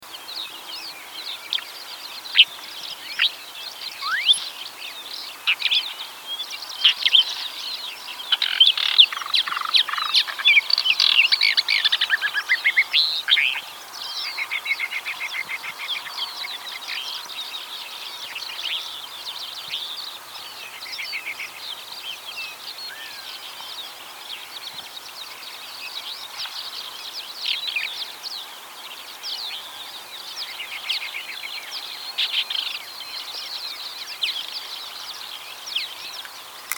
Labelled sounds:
Capped Wheatear (Oenanthe pileata)
- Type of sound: song
- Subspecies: livingstonii
- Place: Lark Plains, nr Engikiret, Monduli, Arusha Region, Tanzania
- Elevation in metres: 1400
- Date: 2017-11-06 07:04